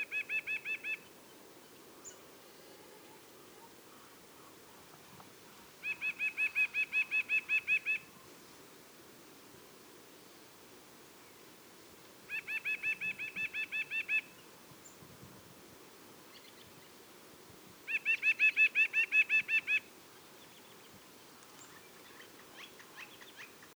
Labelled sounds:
White-breasted Nuthatch (Sitta carolinensis)
- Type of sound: song